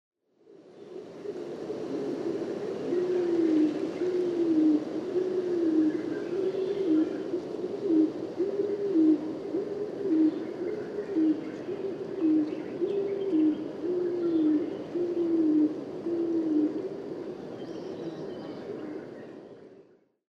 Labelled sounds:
Afep Pigeon (Columba unicincta)
- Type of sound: song
- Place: Nyachisala Forest, Kakoma, Mwinilunga, Northwestern Province, Zambia
- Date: 2019-09-18 07:00